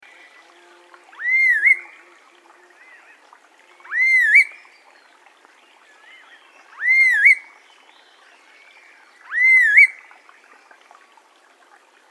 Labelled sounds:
Chestnut-crowned Laughingthrush (Trochalopteron erythrocephalum)
- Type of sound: song
- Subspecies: nigrimentum
- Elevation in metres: 2400
- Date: 2013-04-09 07:35